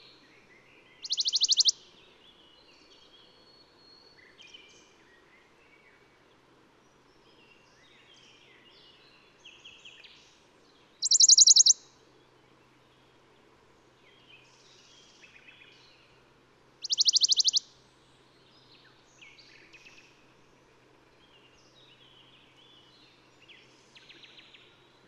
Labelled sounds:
Western Bonelli's Warbler (Phylloscopus bonelli)
- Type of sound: song